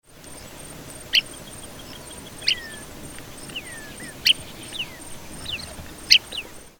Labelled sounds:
Long-billed Pipit (Anthus similis)
- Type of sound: call
- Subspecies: jerdoni
- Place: saldi pond amreli, India
- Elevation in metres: 110
- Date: 2012-11-27 17:00